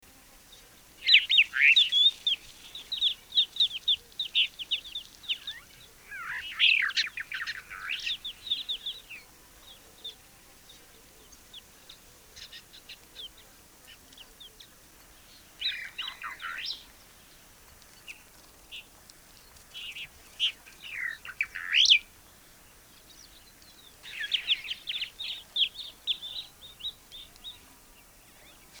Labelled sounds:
Chestnut-headed Sparrow-Lark (Eremopterix signatus)
- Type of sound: call
- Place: Bilen Lodge, Ethiopia
- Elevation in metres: 800
- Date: 2014-12-22 17:00
- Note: calls from a flock of 100 or so birds, mostly given when taking off. The flock was mostly foraging on the ground in dry savanna and open thornscrub near the lodge, but most of the calls were given when they flushed